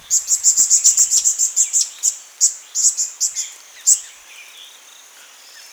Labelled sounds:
Yellow-vented Flowerpecker (Dicaeum chrysorrheum)
- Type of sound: call
- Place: River side, Nameri National Park, Assam, India
- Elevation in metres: 100
- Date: 2017-02-25 09:00